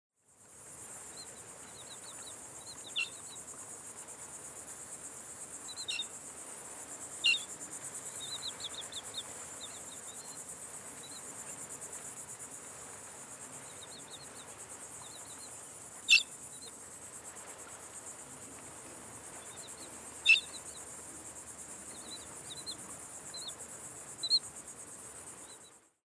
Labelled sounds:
Royal Tern (Thalasseus maximus)
- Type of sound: begging call, flight call
- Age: juvenile
- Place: Merritt Island NWR, Pumphouse Road, Brevard County, Florida, United States
- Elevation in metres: 0
- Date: 2015-08-07 10:03
- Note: -single lone juvenile flying into flock -more high-pitched (begging) calls from juveniles among flock in background